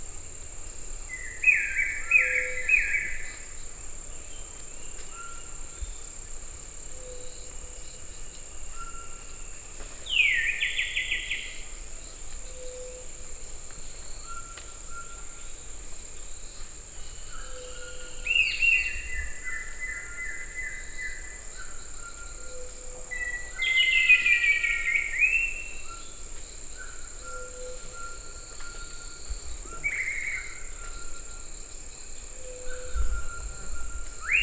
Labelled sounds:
Lawrence's Thrush (Turdus lawrencii)